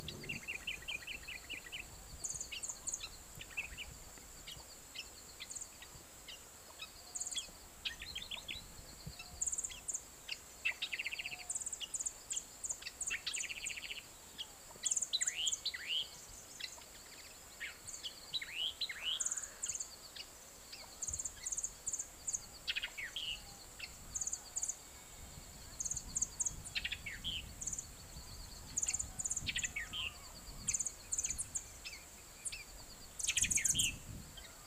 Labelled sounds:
Madagascar Swamp Warbler (Acrocephalus newtoni)
- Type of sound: song
- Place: Antsianitia, Mahajanga, Madagascar
- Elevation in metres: 20
- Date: 2023-07-23 07:30